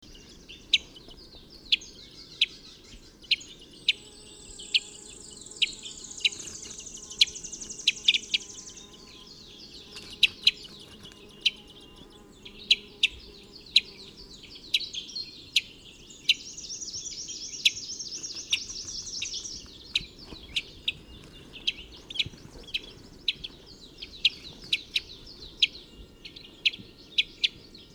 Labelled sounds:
Crimson-browed Finch (Carpodacus subhimachalus)
- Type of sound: call
- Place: Khangchendzonga National Park, West Sikkim, Sikkim, India
- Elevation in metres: 3700
- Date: 2003-05-06 11:00